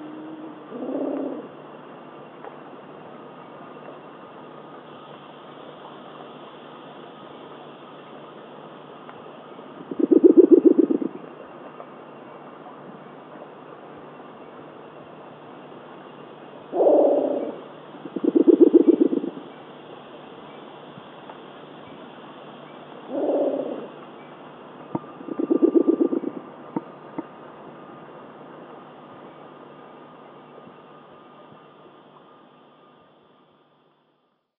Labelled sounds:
Tawny-browed Owl (Pulsatrix koeniswaldiana)
- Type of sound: song